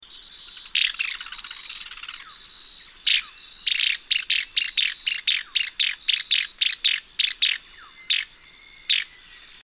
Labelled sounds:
Golden-winged Tody-Flycatcher (Poecilotriccus calopterus)
- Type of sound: song
- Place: El Para, east of Archidona, Napo, Ecuador
- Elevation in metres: 750
- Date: 2011-01-14 06:40